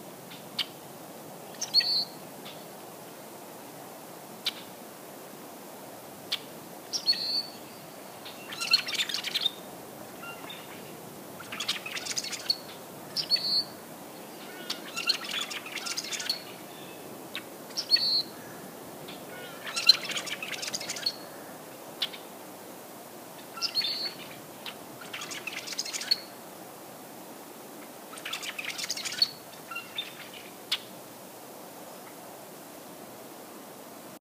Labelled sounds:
Rusty Blackbird (Euphagus carolinus)